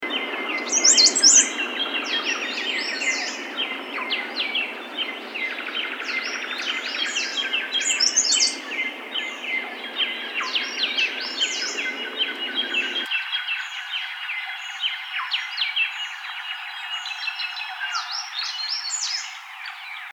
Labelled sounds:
Timor Leaf Warbler (Phylloscopus presbytes)
- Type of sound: song
- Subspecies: floresianus
- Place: South of Ruteng, Flores, Indonesia
- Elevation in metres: 1800
- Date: 2012-08-13 08:30